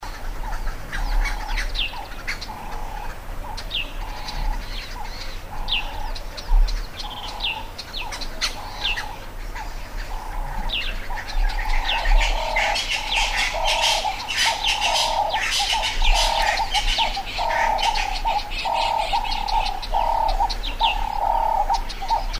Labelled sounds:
Southern Pied Babbler (Turdoides bicolor)
- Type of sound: call
- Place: Mashatu Game Reserve, Botswana
- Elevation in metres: 523
- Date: 2009-02-18 17:45